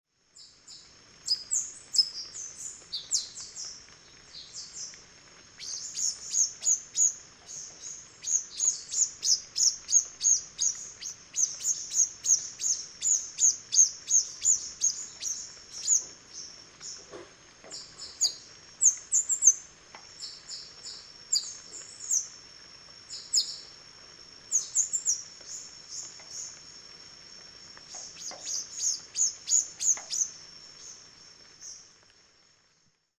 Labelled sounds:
Sulphur-breasted Myzomela (Myzomela jugularis)
- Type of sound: call, song
- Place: Caqalai Island, Fiji
- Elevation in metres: 1
- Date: 2012-06-08 06:10